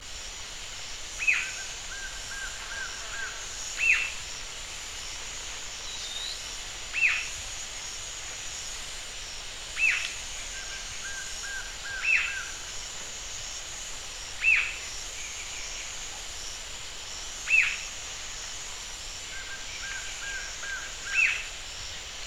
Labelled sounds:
White-browed Antbird (Myrmoborus leucophrys)
- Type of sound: call
- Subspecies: leucophrys
- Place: Rio Cristalino Jungle Lodge, Mato Grosso, Brazil
- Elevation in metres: 200
- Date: 2005-07-22 15:00